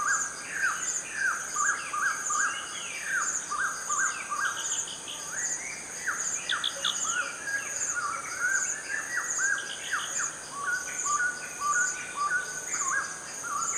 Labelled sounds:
White-crested Laughingthrush (Garrulax leucolophus)
- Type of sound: song